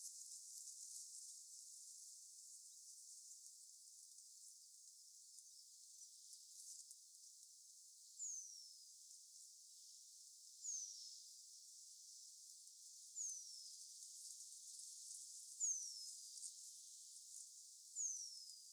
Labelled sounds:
Eurasian Penduline Tit (Remiz pendulinus)